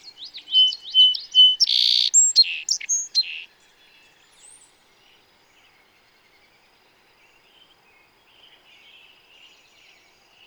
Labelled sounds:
Song Sparrow (Melospiza melodia)
- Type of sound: song